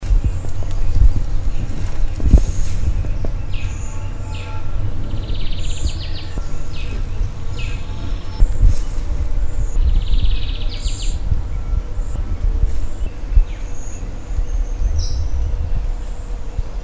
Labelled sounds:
Lesson's Seedeater (Sporophila bouvronides)
- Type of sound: call
- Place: Albania (Guajira), Colombia
- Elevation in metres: 400
- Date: 2005-07-12 08:00